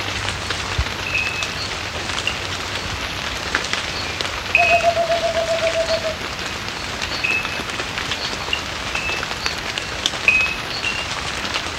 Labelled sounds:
White-throated Screech Owl (Megascops albogularis)
- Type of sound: song